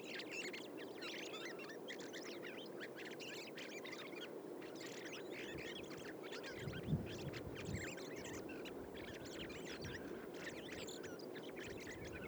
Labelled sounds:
Fieldfare (Turdus pilaris)